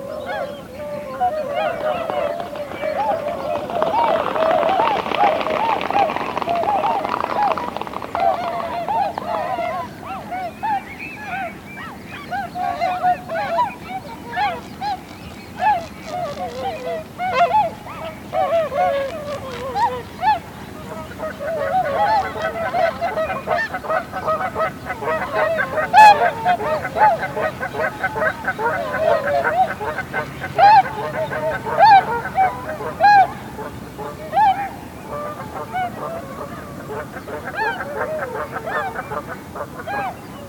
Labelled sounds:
Tundra Swan (Cygnus columbianus)
- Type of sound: call